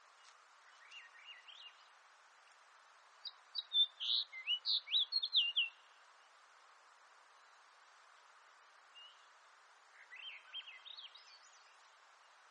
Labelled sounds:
Red Fox Sparrow (Passerella iliaca)
- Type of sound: song